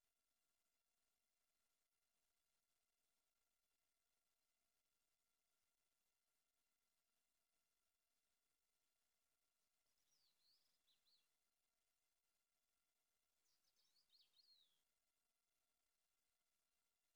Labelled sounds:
Grey-cheeked Thrush (Catharus minimus)
- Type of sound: song
- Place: Nutuvukti Lake North, Alaska, United States
- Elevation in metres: 206
- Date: 2014-07-03